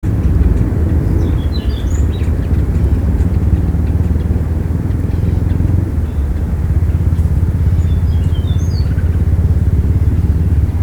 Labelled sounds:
Tickell's Blue Flycatcher (Cyornis tickelliae)
- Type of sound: song
- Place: Bardez (near Calangute), North Goa, Goa, India
- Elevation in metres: 10
- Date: 2013-12-18 08:00